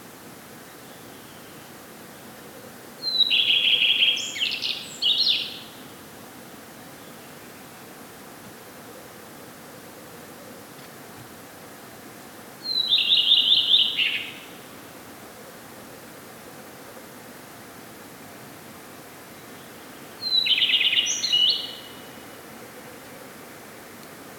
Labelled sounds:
Common Redstart (Phoenicurus phoenicurus)
- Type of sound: song